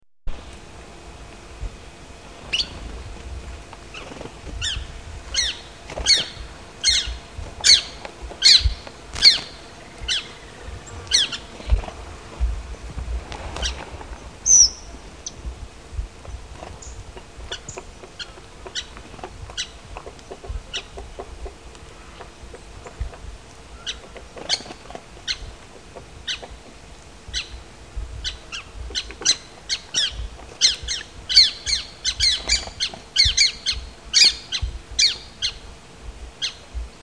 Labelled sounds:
Red-rumped Woodpecker (Veniliornis kirkii)
- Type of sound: call
- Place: Quebrada Faical, Tumbes National Reserve, Peru
- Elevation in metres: 610